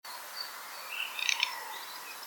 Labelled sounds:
Garganey (Spatula querquedula)
- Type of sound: call
- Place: Retie, Antwerpen, Vlaanderen, Belgium
- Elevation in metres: 20
- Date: 2018-04-14 20:30